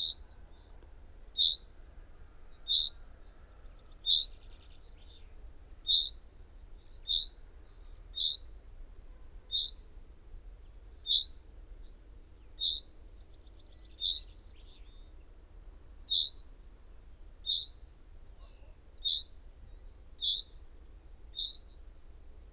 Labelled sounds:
Common Chaffinch (Fringilla coelebs)
- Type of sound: call